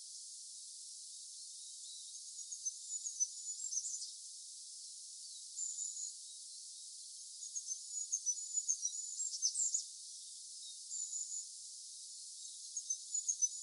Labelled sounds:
Goldcrest (Regulus regulus)
- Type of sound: song